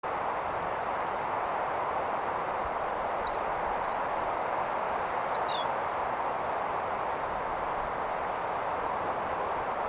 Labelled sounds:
Bluethroat (Luscinia svecica)
- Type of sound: song
- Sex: male
- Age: adult
- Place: Momskiy Natsional'nyy Ulus, Sakha Republic, Russian Federation
- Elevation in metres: 1200
- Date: 2021-06-27 02:30